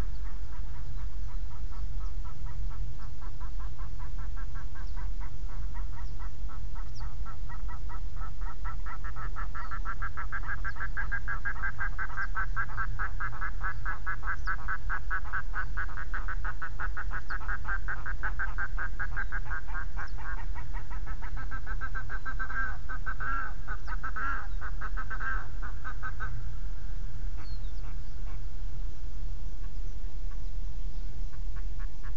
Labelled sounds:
Red-throated Loon (Gavia stellata)